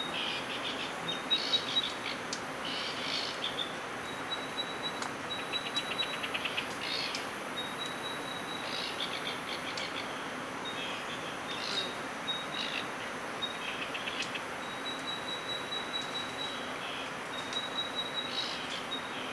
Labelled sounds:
Sharpe's Akalat (Sheppardia sharpei)
- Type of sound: alarm call